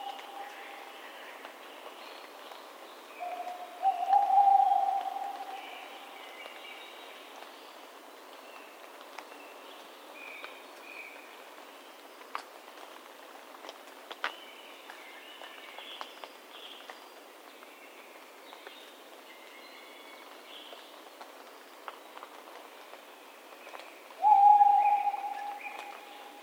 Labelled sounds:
Tawny Owl (Strix aluco)
- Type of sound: song